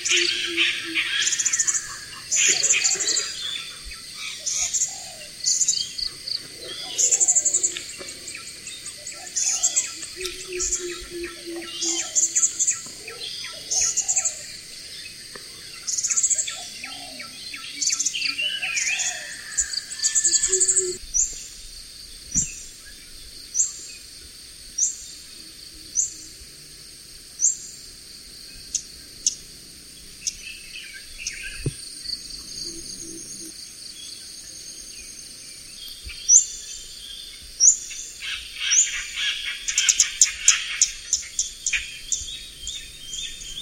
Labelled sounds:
Palawan Flowerpecker (Prionochilus plateni)